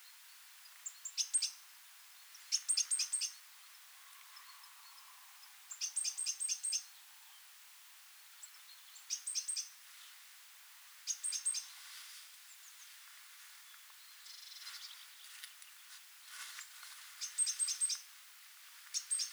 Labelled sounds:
Great Tit (Parus major)
- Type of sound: call